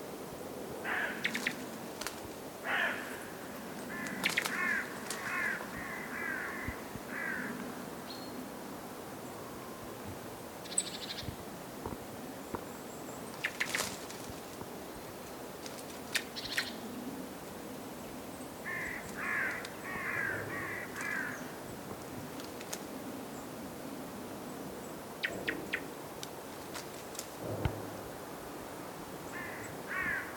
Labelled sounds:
Song Thrush (Turdus philomelos)